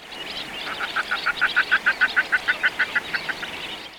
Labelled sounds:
Common Shelduck (Tadorna tadorna)
- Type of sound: call
- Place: Maldon District (near Tolleshunt D'Arcy), Essex, England, United Kingdom
- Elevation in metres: 10
- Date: 2014-06-23 07:00